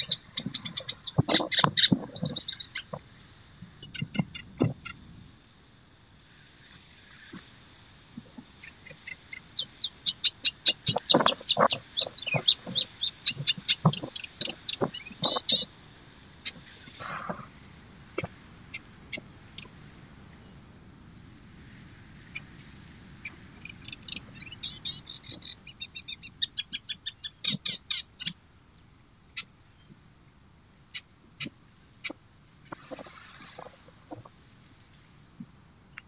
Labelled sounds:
African Reed Warbler (Acrocephalus baeticatus)
- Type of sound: call